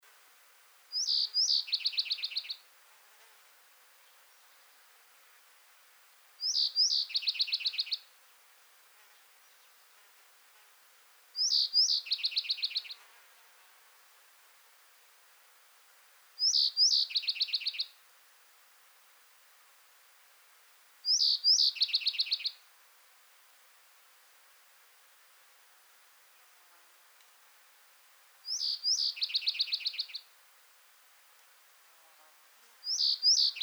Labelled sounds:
Yellow-eyed Junco (Junco phaeonotus)
- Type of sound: song
- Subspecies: palliatus
- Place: Crest Trail, Chiricahua Mountains, United States
- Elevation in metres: 2700
- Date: 2012-06-12 10:37